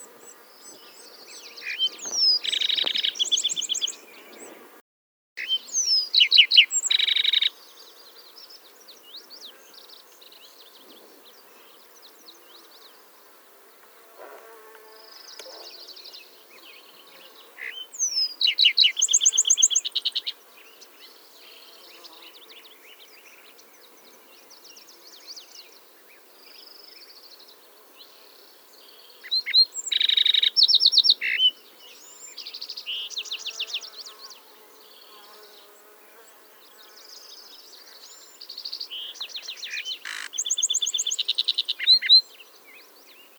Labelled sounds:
Lark Sparrow (Chondestes grammacus)
- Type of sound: song